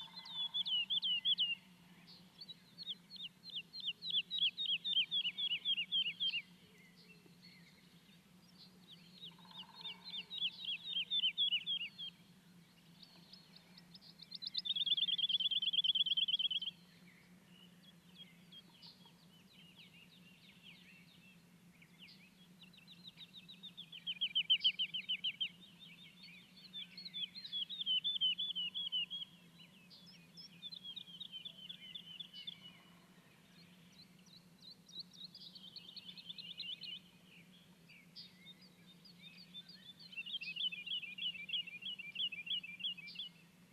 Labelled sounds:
Woodlark (Lullula arborea)
- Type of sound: song